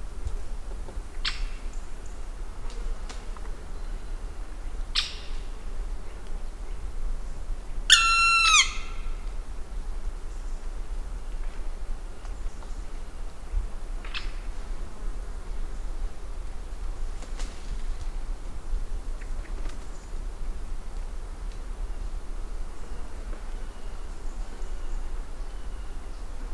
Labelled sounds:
Black Woodpecker (Dryocopus martius)